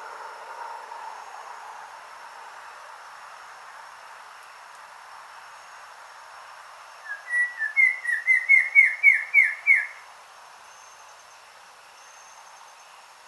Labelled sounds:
White-browed Antpitta (Hylopezus ochroleucus)
- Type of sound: call